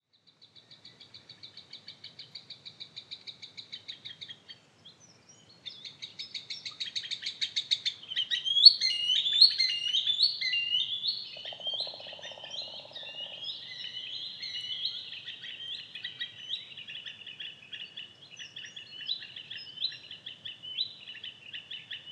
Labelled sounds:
Green Sandpiper (Tringa ochropus)
- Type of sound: song
- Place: Bådahällan, Umeå Municipality, Västerbotten County, Sweden
- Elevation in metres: 0
- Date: 2023-05-07 20:00